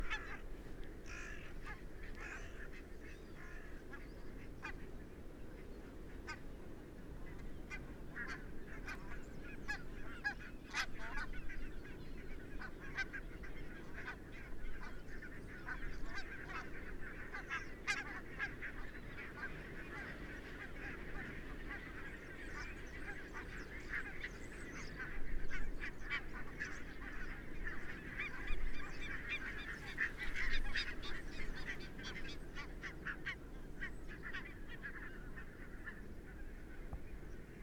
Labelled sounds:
Barnacle Goose (Branta leucopsis)
- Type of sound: call, flight call
- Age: adult
- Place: Ruthwell, Dumfries and Galloway, Scotland, United Kingdom
- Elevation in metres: 10
- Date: 2022-02-03 08:55